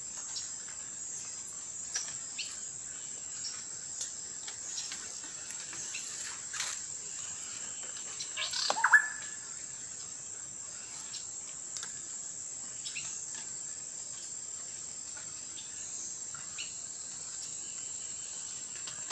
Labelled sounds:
Black-bellied Wren (Pheugopedius fasciatoventris)
- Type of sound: song